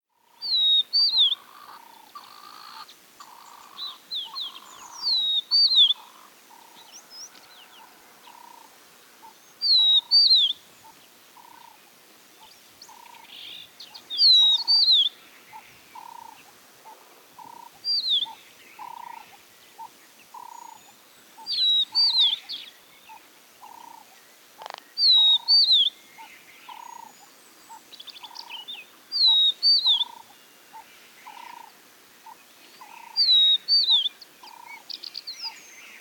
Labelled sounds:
Rufous-naped Lark (Mirafra africana)
- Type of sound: song
- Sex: male
- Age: adult
- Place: Just N of Satara Rest Camp, Kruger National Park, Mpumalanga, South Africa
- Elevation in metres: 280
- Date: 1994-12-01 09:00
- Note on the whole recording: A male singing from atop a small thorn tree in open savanna. Rapid wing flapping accompanying song phrases can be heard just before 0:25 and 0:41. Original analogue recording digitized; modified slightly, using high pass filtering, as well as slight amplification